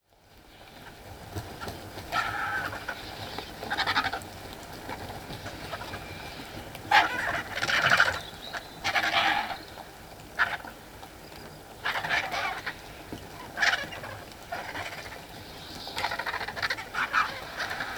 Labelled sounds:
Griffon Vulture (Gyps fulvus)
- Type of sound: call
- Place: Valle de Escuain, Huesca, Aragón, Spain
- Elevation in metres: 1400
- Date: 2021-06-18 10:30